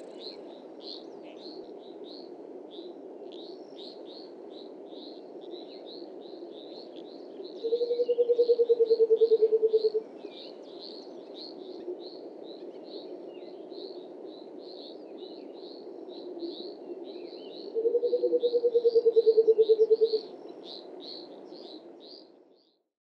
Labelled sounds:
White-browed Coucal (Centropus superciliosus)
- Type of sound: song